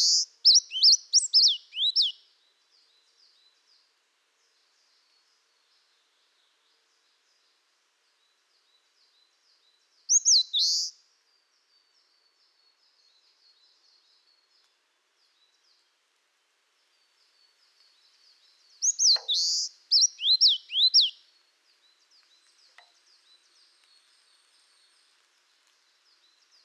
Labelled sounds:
Eastern Crowned Warbler (Phylloscopus coronatus)
- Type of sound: song